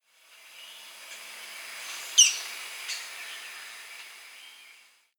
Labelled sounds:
White-browed Piculet (Sasia ochracea)
- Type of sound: call
- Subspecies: reichenowi
- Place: Telecom Road, Wang Mai village, Chumphon, Thailand
- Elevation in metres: 380
- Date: 2018-10-20 13:11